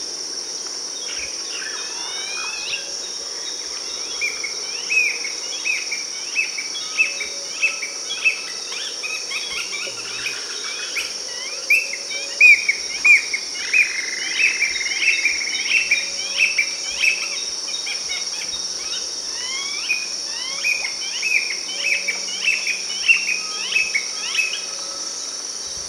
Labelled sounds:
Strong-billed Woodcreeper (Xiphocolaptes promeropirhynchus)
- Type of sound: call, song
- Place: Uarini, State of Amazonas, Brazil
- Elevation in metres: 40
- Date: 2018-04-04 07:30